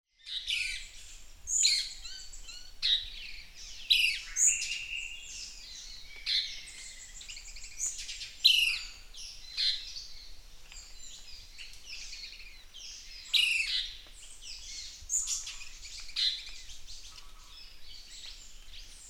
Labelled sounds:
Spotted Woodcreeper (Xiphorhynchus erythropygius)
- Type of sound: call
- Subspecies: aequatorialis
- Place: Reserva Mangaloma, Pichincha, Ecuador
- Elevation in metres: 810
- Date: 2012-07-10 8:44
- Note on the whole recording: Moving with a mixed flock through lower and middle levels of rainforest. I don't hear the woodcreeper again after 0:35 but since it's such a good mixed flock recording I am including a longer cut! Did I miss any of the background species? (Am I hearing a Slaty Antwren in there?) Please let me know!